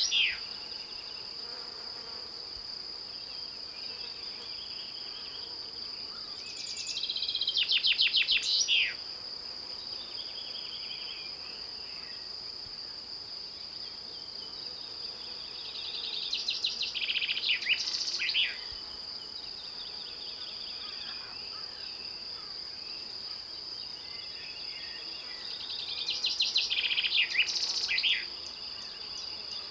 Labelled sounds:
Common Chaffinch (Fringilla coelebs)
- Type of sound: song